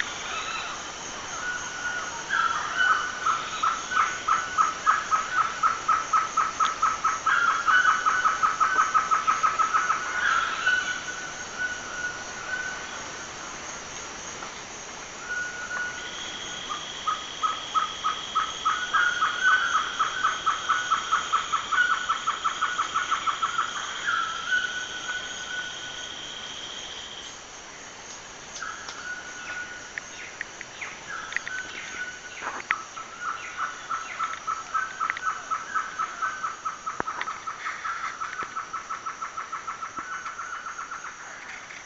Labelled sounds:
Great Antshrike (Taraba major)
- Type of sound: song